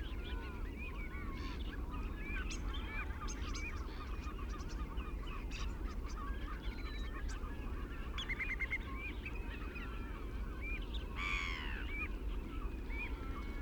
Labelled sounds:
Black-headed Gull (Chroicocephalus ridibundus)
- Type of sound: call